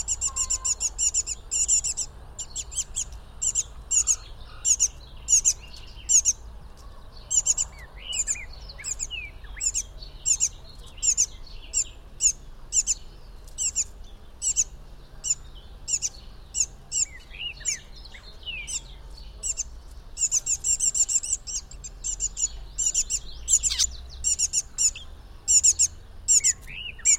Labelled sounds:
Bronzed Cowbird (Molothrus aeneus)